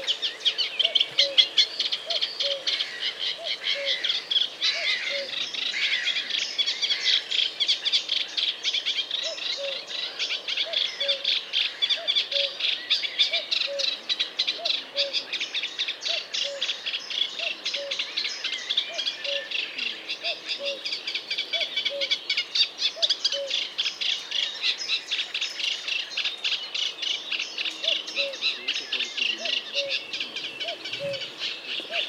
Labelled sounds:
Eurasian Reed Warbler (Acrocephalus scirpaceus)
- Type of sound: song